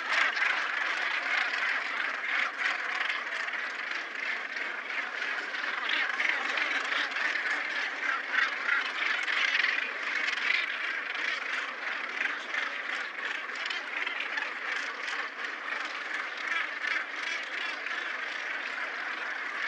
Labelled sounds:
Northern Gannet (Morus bassanus)
- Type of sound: call